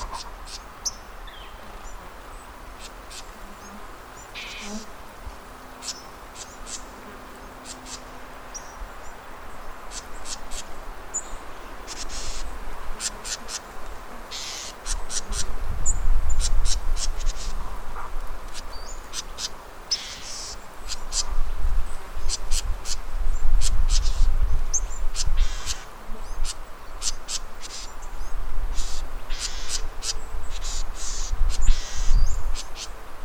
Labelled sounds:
House Wren (Troglodytes aedon)
- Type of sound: call